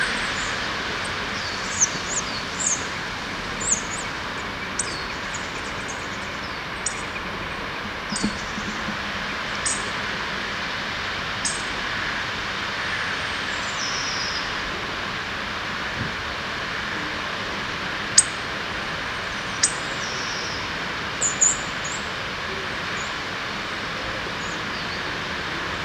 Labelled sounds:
Hawfinch (Coccothraustes coccothraustes)
- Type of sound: call
- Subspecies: coccothraustes
- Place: Kemnay, Aberdeenshire, Scotland, United Kingdom
- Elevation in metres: 90
- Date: 2024-01-12 13:40